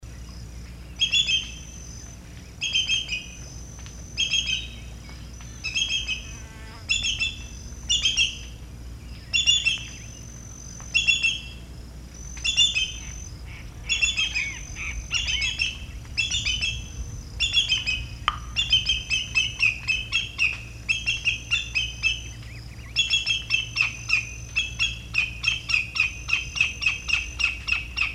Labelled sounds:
Greater Yellowlegs (Tringa melanoleuca)
- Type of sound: call, flight call
- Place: Maraú, BA. Campinho, Brazil
- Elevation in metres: 0
- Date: 2001-01-22 07:30
- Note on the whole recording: Mud flats with mangroves beside road to Campinho - natural calls of single bird on ground in mangroves and then flying away